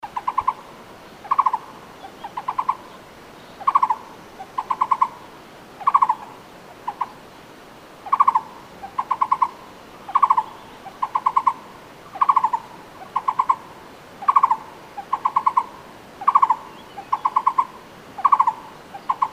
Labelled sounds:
Taiwan Barbet (Psilopogon nuchalis)
- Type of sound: song
- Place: Taitung area, Taiwan
- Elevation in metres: 500
- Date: 2009-04-20 12:00